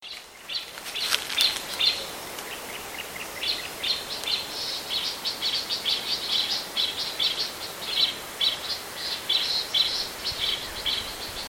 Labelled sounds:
Yellow-breasted Apalis (Apalis flavida)
- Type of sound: call
- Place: Idutywa (near Lurwayizo), Amatole, Eastern Cape, South Africa
- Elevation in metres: 240
- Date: 2018-10-09 10:00